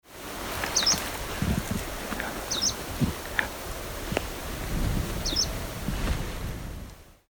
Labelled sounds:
Hume's Leaf Warbler (Phylloscopus humei)
- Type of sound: call
- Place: Björn, Uppland, Sweden
- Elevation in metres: 0
- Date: 2019-11-02 13:36